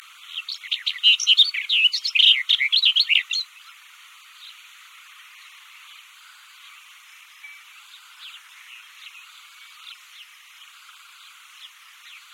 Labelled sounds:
Barred Warbler (Curruca nisoria)
- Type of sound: song
- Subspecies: nisoria
- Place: Onnens, Jura-Nord vaudois District, Vaud, Switzerland
- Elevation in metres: 500
- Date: 2004-05-29 16:00